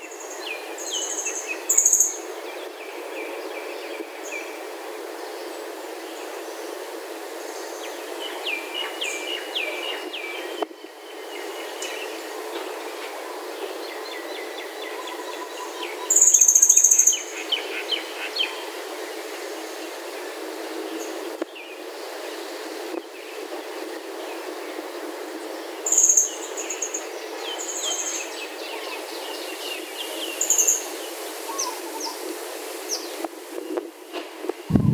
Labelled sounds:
Red Fody (Foudia madagascariensis)